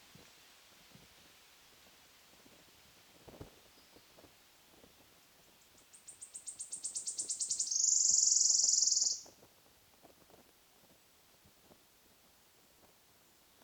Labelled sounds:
Wood Warbler (Phylloscopus sibilatrix)
- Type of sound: song
- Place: Viborg, Viborg Municipality, Central Denmark Region, Denmark
- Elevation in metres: 30
- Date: 2021-05-24 12:54